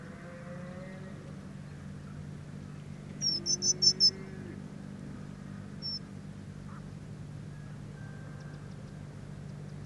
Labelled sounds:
Dunnock (Prunella modularis)
- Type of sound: call
- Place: Barleycove, County Cork, Ireland
- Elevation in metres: 0
- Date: 2022-11-03 07:00